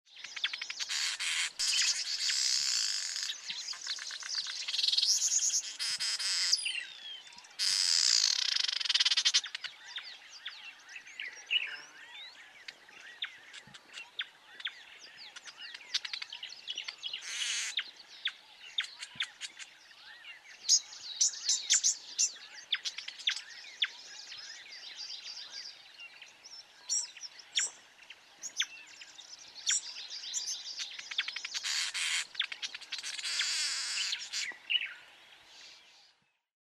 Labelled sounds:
Vitelline Masked Weaver (Ploceus vitellinus)
- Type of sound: song
- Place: South of Yabello, Ethiopia
- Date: 2015-12-15 7:00